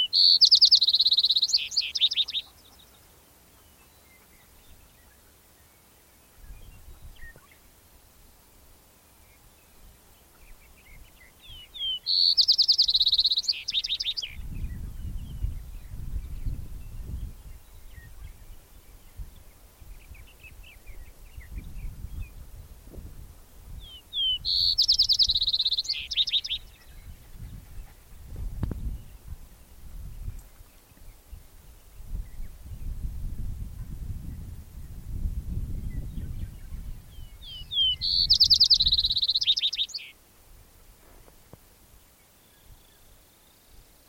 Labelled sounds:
Vesper Sparrow (Pooecetes gramineus)
- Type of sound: song